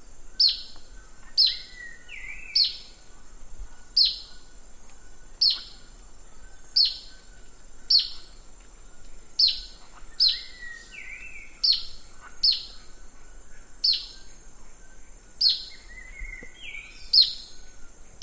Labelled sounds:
Black-faced Antbird (Myrmoborus myotherinus)
- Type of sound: call